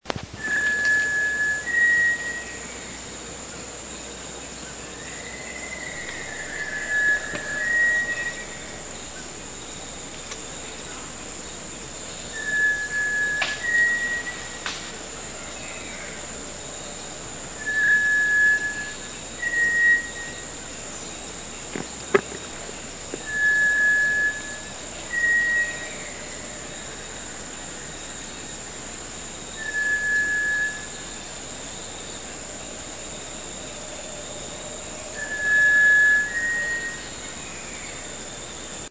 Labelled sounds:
Cinereous Tinamou (Crypturellus cinereus)
- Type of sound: song
- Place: Tucuruí dam, right margin of the lake, state of Pará, Brazil
- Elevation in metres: 50
- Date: 2005-11-17 17:10
- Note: undergrowth of land forest. Two individuals, not seen